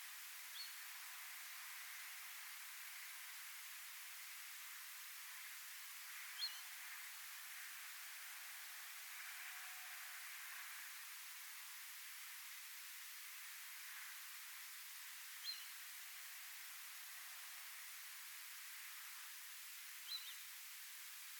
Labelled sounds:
Caspian Tern (Hydroprogne caspia)
- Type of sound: flight call
- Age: juvenile
- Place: Bremerhaven, Bremen, Germany
- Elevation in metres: 10
- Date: 2019-08-25 23:00
- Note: Noctual recording